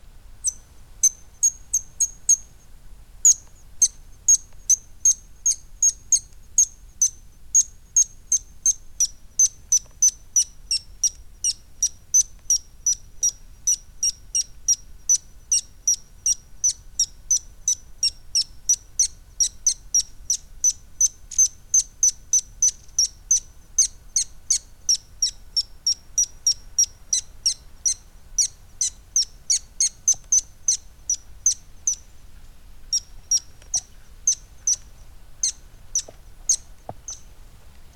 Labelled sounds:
Striolated Tit-Spinetail (Leptasthenura striolata)
- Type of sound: call
- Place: Aparados da Serra, Rio Grande do Sul, Brazil
- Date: 2005-08-05 16:30
- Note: ID certainty 100%. (Archiv. tape 381 side A track 10 seq. A)